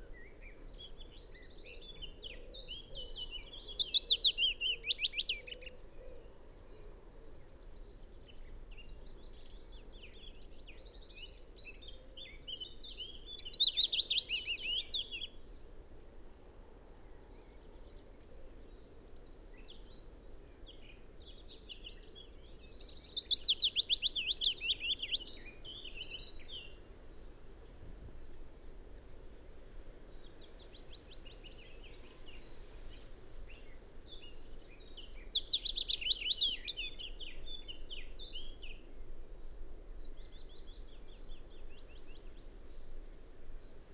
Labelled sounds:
Willow Warbler (Phylloscopus trochilus)
- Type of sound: song